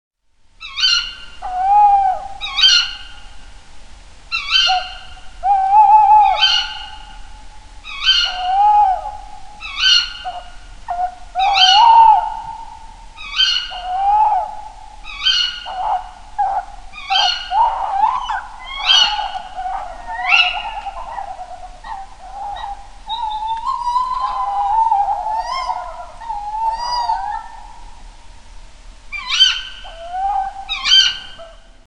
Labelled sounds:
Tawny Owl (Strix aluco)
- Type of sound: duet
- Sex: female, male
- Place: Urajärvi, Asikkala, Finland
- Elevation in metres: 120
- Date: 1986-04-08